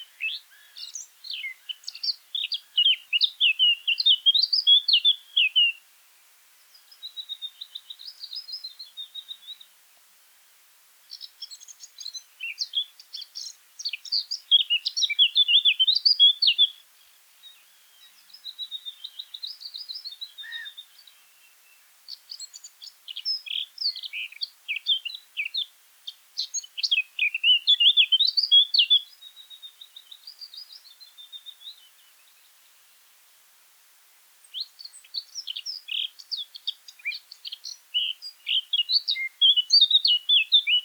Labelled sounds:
Eurasian Blackcap (Sylvia atricapilla)
- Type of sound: song
- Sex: male
- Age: adult
- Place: Gmina Podegrodzie (near Stary Sącz), nowosądecki, Małopolskie, Poland
- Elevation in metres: 300
- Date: 2020-05-31 10:00